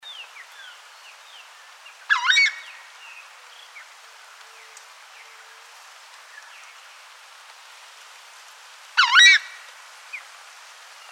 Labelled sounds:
Southern Screamer (Chauna torquata)
- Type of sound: call
- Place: Estancia El Cutal, Beni Dept, Bolivia
- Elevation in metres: 150
- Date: 2009-09-11 15:30
- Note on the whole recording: Probably alarm calls to our presence from a pair perched about 15m up in a tababuia tree in open campo